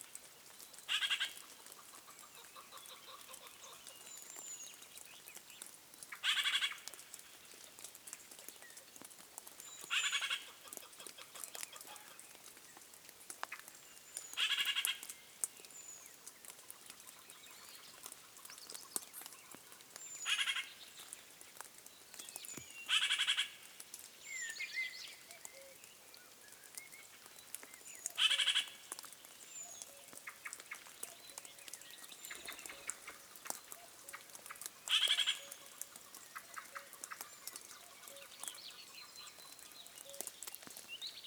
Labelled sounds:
White-winged Grosbeak (Mycerobas carnipes)
- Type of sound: call